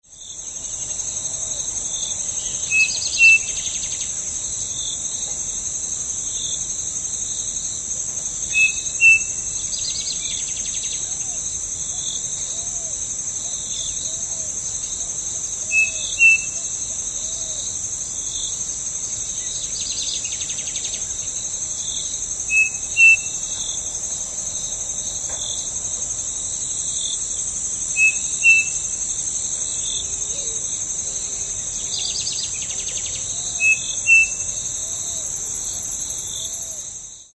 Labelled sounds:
Striped Cuckoo (Tapera naevia)
- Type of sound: call
- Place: Reserva Natural Cauquitá, Colombia
- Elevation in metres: 1100
- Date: 2019-03-07 15:30